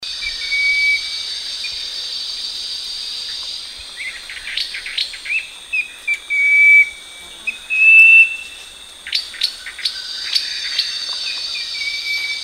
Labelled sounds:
Pale-breasted Illadopsis (Illadopsis rufipennis)
- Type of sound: call, song
- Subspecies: rufipennis
- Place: Korup National Park, Cameroon
- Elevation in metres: 100
- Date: 2012-03-29
- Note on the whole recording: Two birds moving through low understory